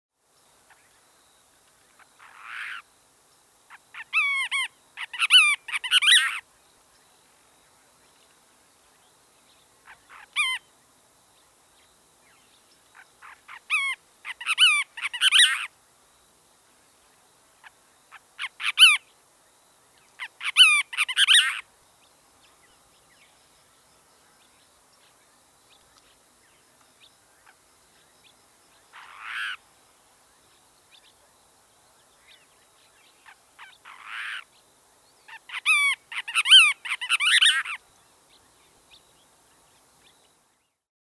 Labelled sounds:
Cassin's Kingbird (Tyrannus vociferans)
- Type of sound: song
- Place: Proctor Valley Rd, San Diego County, California, United States
- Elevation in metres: 170
- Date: 2020-07-06 08:21
- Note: high on wire